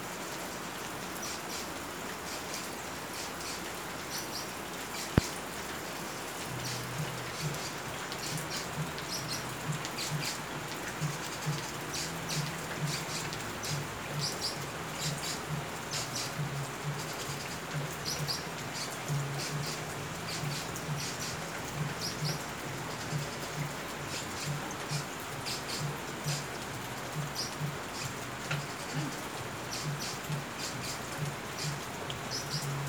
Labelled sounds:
Black-headed Saltator (Saltator atriceps)
- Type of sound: call